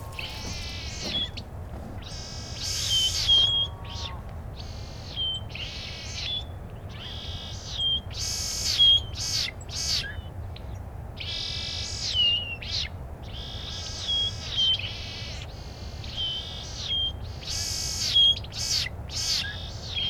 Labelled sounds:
Mourning Sierra Finch (Rhopospina fruticeti)
- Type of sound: song
- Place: Putre, CH, Chile
- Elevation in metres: 3550
- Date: 2005-12-09 19:02
- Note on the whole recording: track T614. Habitat: edge of fields in scrub above village. Weather: Overcast. Perch height: 2m. Distance to observer: 10m. Id-ed by: Sight. Sex of main vocalizer: M. Number vocalizing: 3+